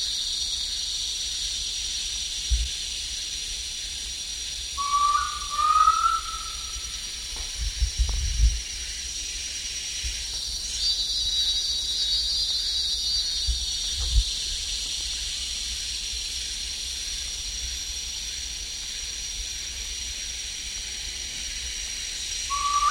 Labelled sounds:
Bornean Peacock-Pheasant (Polyplectron schleiermacheri)
- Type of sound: song